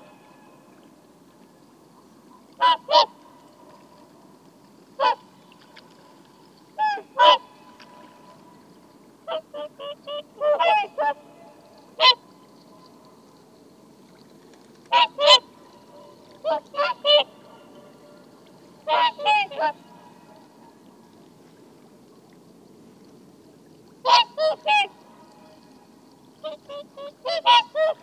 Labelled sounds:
Whooper Swan (Cygnus cygnus)
- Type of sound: alarm call